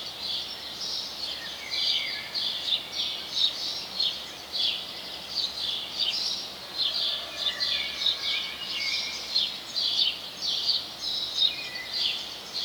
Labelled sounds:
House Sparrow (Passer domesticus)
- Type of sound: call